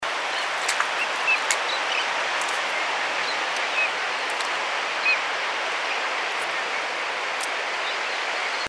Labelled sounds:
Piping Plover (Charadrius melodus)
- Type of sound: call
- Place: Broussard Beach, Cameron, Louisiana, United States
- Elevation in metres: 0
- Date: 2015-05-02 18:30
- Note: Calls in flight from a fully-collared male bird as it flushed from beach at my approach